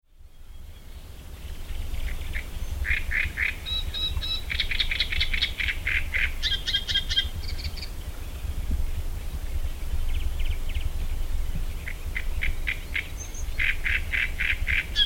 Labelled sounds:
Great Reed Warbler (Acrocephalus arundinaceus)
- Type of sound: song
- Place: Eksjö, Jönköping County, Sweden
- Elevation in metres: 190
- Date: 2011-06-04 02:00